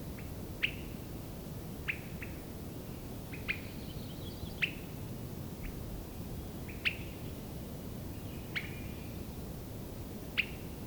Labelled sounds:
Swainson's Thrush (Catharus ustulatus)
- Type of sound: flight call